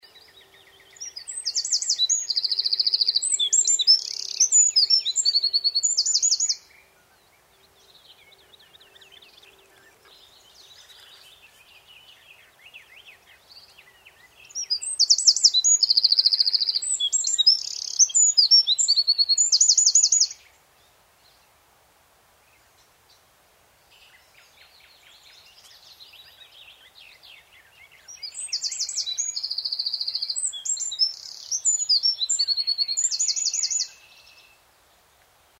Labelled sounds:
Eurasian Wren (Troglodytes troglodytes)
- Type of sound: Song